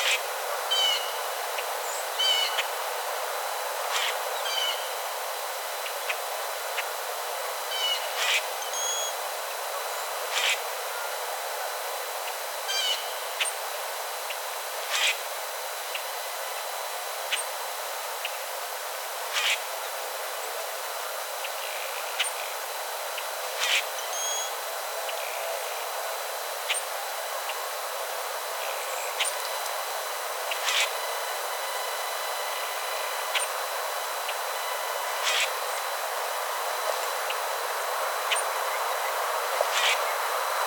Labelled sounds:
Common Grackle (Quiscalus quiscula)
- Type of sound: song